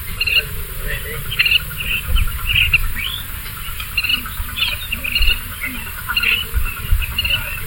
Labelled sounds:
Oriental Pratincole (Glareola maldivarum)
- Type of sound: flight call
- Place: Bakan, Pursat, Cambodia
- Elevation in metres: 20
- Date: 2015-02-11 08:30